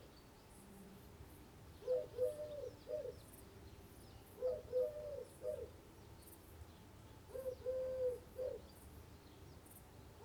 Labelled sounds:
Eurasian Collared Dove (Streptopelia decaocto)
- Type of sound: song